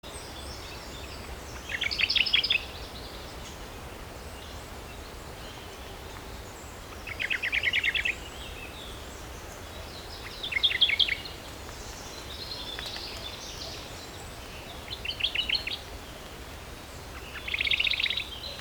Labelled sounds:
Radde's Warbler (Phylloscopus schwarzi)
- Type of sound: song
- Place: Gornyy Khutor, Chernigovskiy rayon, Primorskiy kray, Russian Federation
- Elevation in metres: 180
- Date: 2015-05-20 07:30